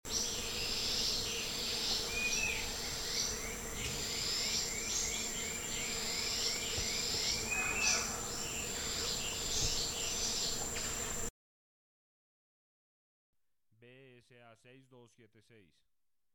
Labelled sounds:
Yellow-crowned Tyrannulet (Tyrannulus elatus)
- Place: PNN Chiribiquete, cunaré- Amú, Colombia
- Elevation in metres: 350
- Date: 2001-01-02